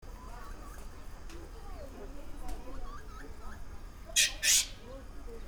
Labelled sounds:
Golden Pheasant (Chrysolophus pictus)
- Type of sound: song
- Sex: male
- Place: Moscow Zoo, Russian Federation
- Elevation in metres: 140
- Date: 2019-04-20 12:00
- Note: Aviary of the Moscow Zoo